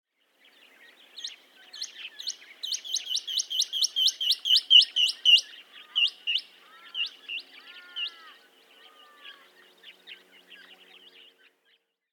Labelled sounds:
Mulga Parrot (Psephotellus varius)
- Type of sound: flight call
- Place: White Cliffs, Central Darling Shire Council, New South Wales, Australia
- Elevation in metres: 160
- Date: 2020-08-24 08:00